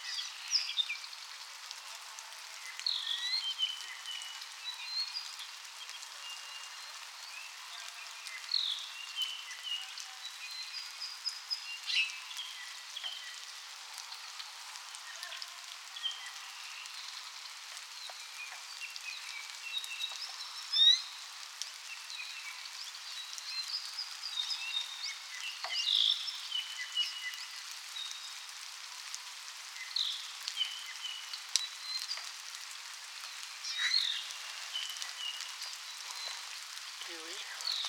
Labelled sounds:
Iiwi (Drepanis coccinea)
- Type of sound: song